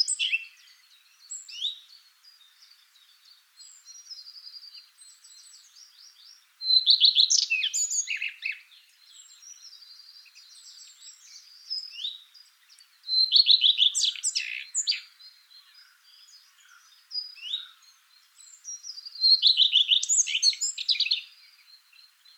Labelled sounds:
Common Redstart (Phoenicurus phoenicurus)
- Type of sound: song